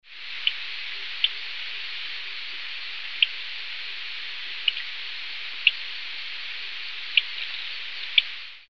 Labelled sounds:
Black-backed Water Tyrant (Fluvicola albiventer)
- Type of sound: call
- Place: PN Chaco, Chaco, Argentina